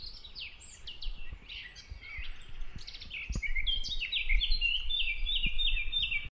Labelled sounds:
Eurasian Blackcap (Sylvia atricapilla)
- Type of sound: song
- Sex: male
- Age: adult
- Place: Gemeinde Weinburg (near Weinburg), Sankt Pölten-Land, Niederösterreich, Austria
- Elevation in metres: 340
- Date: 2020-04-18 10:00